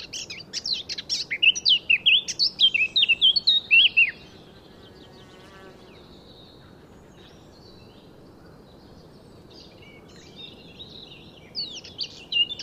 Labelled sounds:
Eurasian Blackcap (Sylvia atricapilla)
- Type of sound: song